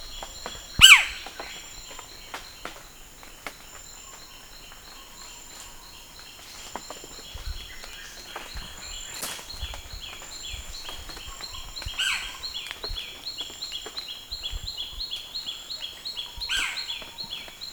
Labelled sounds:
Hooded Pitta (Pitta sordida)
- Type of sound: call
- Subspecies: mulleri
- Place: Berbak NP area (loc.1), Sumatra, Indonesia
- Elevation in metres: 10
- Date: 2014-08-13 07:28
- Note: same bird as on XC202672 & XC202674